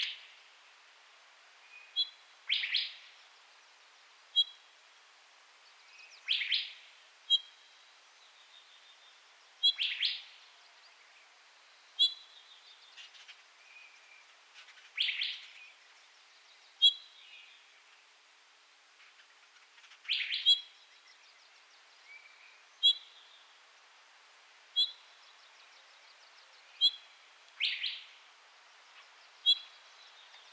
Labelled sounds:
Hooded Oriole (Icterus cucullatus)
- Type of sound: call